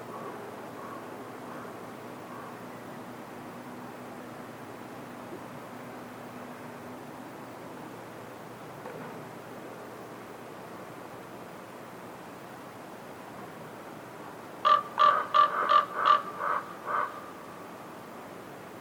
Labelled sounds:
Northern Raven (Corvus corax)
- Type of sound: call